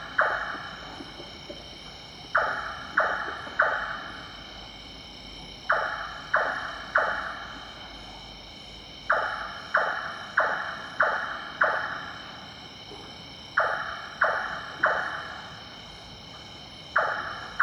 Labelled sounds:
Large-tailed Nightjar (Caprimulgus macrurus)
- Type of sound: song